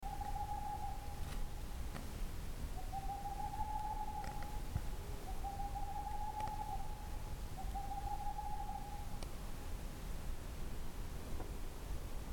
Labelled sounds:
Boreal Owl (Aegolius funereus)
- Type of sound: song
- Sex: male
- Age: adult
- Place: Manětín, Plzeň-North District, Plzeň Region, Czech Republic
- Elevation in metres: 550
- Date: 2015-02-27 21:30